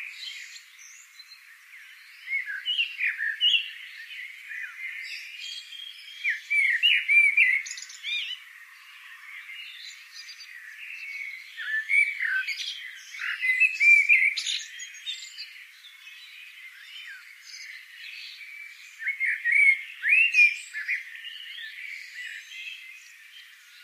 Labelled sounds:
Common Blackbird (Turdus merula)
- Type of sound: song